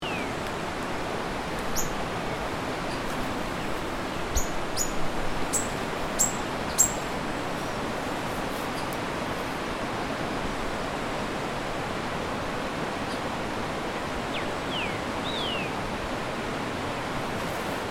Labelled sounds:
Yellow-olive Flatbill (Tolmomyias sulphurescens)
- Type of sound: call, song
- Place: Santa Fé de Antioquia, Antioquia, Colombia
- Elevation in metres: 700
- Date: 2017-06-23 06:30